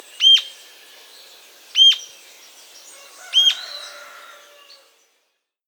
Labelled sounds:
Rufous-tailed Jacamar (Galbula ruficauda)
- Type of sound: call
- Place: Mana Dulce, Cundinamarca, Colombia
- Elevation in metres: 380
- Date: 2020-05-20 06:30